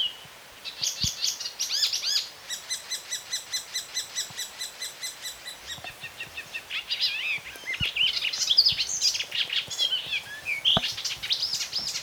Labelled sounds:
Icterine Warbler (Hippolais icterina)
- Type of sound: song